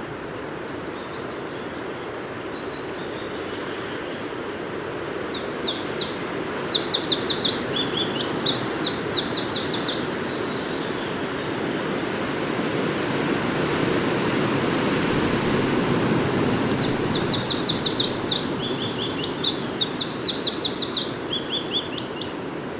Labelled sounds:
Common Chiffchaff (Phylloscopus collybita)
- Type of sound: song